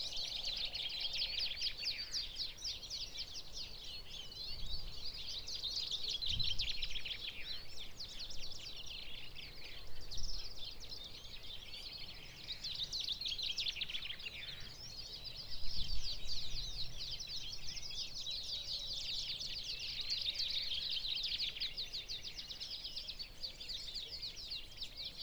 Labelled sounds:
Atlantic Canary (Serinus canaria)
- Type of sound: song